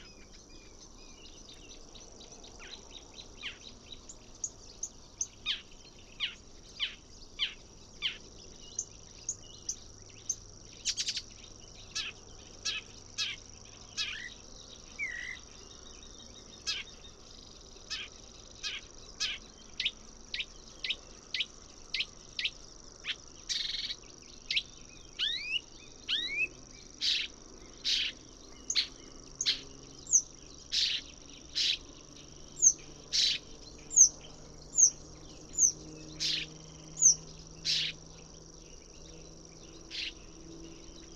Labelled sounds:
Marsh Warbler (Acrocephalus palustris)